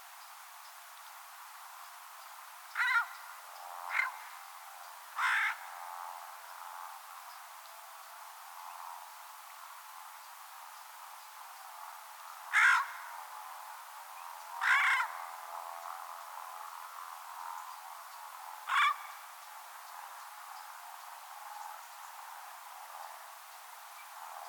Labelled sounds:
Carrion Crow (Corvus corone)
- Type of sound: call